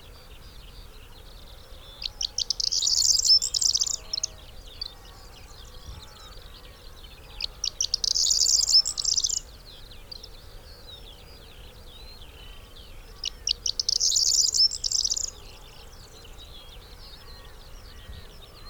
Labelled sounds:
Corn Bunting (Emberiza calandra)
- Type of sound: song